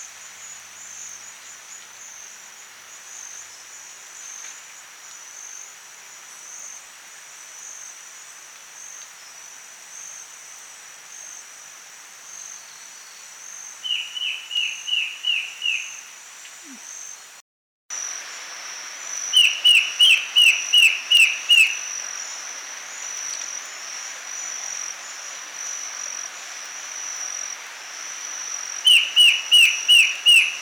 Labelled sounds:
Black-headed Antbird (Percnostola rufifrons)
- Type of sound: song